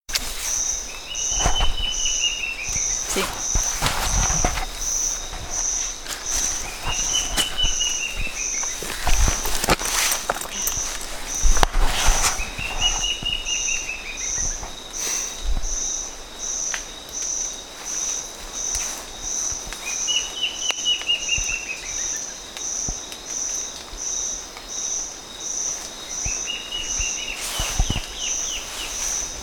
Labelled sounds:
Parker's Antbird (Cercomacroides parkeri)
- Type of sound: song
- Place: Pueblo Rico Risaralda, Montezuma road, Colombia
- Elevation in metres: 1600
- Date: 2019-12-27 16:30